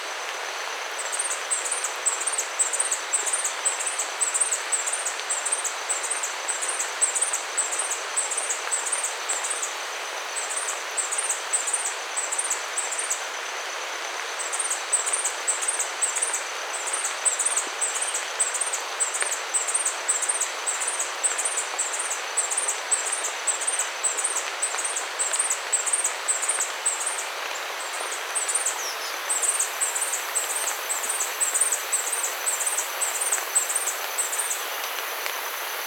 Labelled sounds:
Violet-headed Hummingbird (Klais guimeti)
- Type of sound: song
- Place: Serranía Sadiri, Madidi NP, La Paz, Bolivia
- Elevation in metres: 900
- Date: 2017-11-06 16:30
- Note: Bird not seen, should be Klais but slightly more multi-syllabic than others heard here. Low-pass filtered at 400 Hz